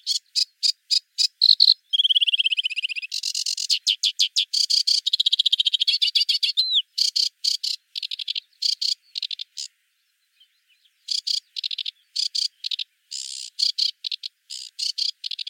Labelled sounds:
Sedge Warbler (Acrocephalus schoenobaenus)
- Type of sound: song